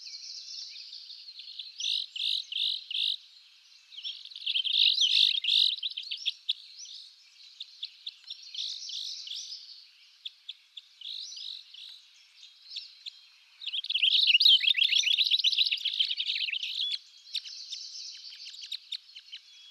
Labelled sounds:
Cassia Crossbill (Loxia sinesciuris)
- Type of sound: call, song
- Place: Lower Penstemon CG, South Hills, Idaho, United States
- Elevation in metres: 2000
- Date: 2018-06-13 04:50
- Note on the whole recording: 10-12 crossbills involved, no more than six at a time, a few juveniles seen; perching high on conifers; most flight calls were given perched; burry phraes at start, after 0:32; different phrase after 0:58 w calls; high notes before call series at 1:31 and 2:17; ? high notes after 2:32; new burry note after 3:25 and 3:34; some more complex songs after 3:41; more high notes after 4:02; different song type after 4:22; burry after 5:35; most varied song types of recording after 5:50 to 6:48